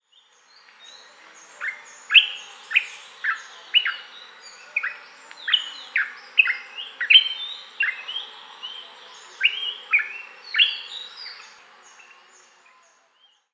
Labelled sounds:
Ashy-fronted Bulbul (Pycnonotus cinereifrons)
- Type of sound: song
- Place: Irawan Eco Park, Puerto Princesa, Palawan, MIMAROPA, Philippines
- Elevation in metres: 70
- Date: 2024-03-19 07:58